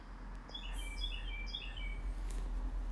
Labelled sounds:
Carolina Wren (Thryothorus ludovicianus)
- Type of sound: song
- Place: N Geneva st Ithaca, United States
- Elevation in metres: 400
- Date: 2022-05-15 16:33